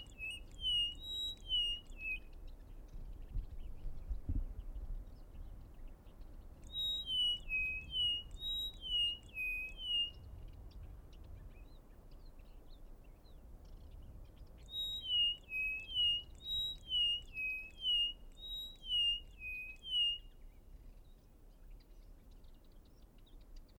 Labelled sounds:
Rosy-patched Bushshrike (Telophorus cruentus)